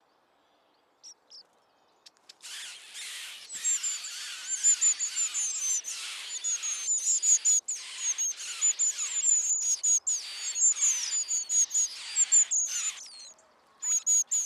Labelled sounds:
Long-tailed Tit (Aegithalos caudatus)
- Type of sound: begging call, call, hatchling or nestling
- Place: Great Britain (near Hessay), York, England, United Kingdom
- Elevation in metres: 20
- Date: 2020-05-15 07:30
- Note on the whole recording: begging calls 14 days after hatching; at rest calls; approx 5 nestlings; mic 5 cm from nest. 250Hz HPF